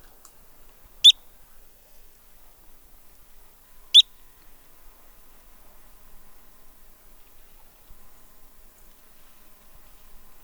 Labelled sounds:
D'Orbigny's Chat-Tyrant (Ochthoeca oenanthoides)
- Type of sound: call